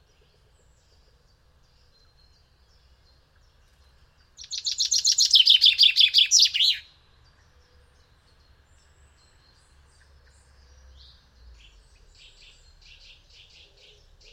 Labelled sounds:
Common Chaffinch (Fringilla coelebs)
- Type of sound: song